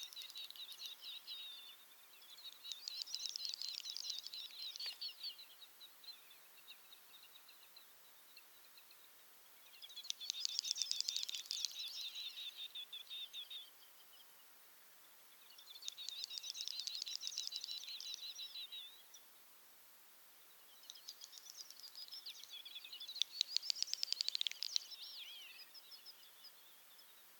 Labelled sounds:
Great Snipe (Gallinago media)
- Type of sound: song